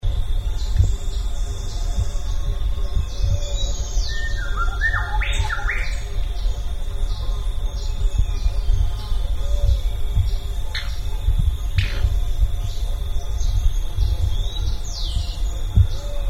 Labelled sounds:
Whiskered Wren (Pheugopedius mystacalis)
- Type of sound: song
- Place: Colombia San Bernardo (Cundinamarca), Colombia
- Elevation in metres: 2500
- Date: 2008-08-03